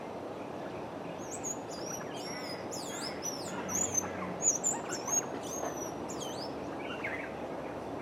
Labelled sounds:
African Spotted Creeper (Salpornis salvadori)
- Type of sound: song
- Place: Choma, Southern Province, Zambia
- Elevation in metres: 1400
- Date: 2016-12-14 08:00
- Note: The song of the Spotted Creeper seen very high in a tree in a farmyard garden in summer